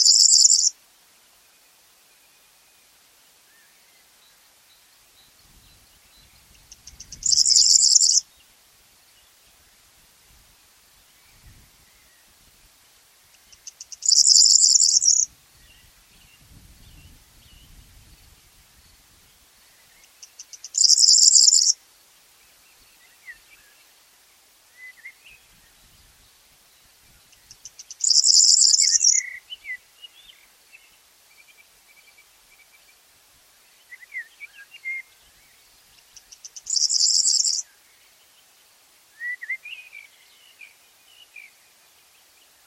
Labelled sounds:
Corn Bunting (Emberiza calandra)
- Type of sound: song